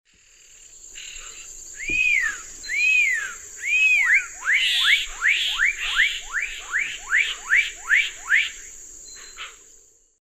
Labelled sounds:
Black-capped Donacobius (Donacobius atricapilla)
- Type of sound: call, duet
- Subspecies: nigrodorsalis
- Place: Orellana: Laguna Añangu ('Napo Wildlife Center'), s-bank Río Napo, Ecuador
- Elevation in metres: 225